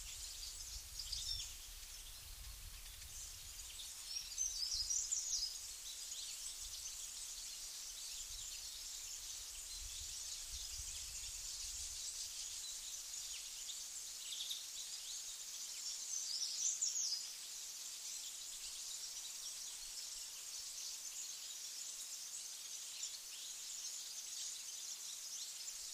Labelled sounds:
Short-toed Treecreeper (Certhia brachydactyla)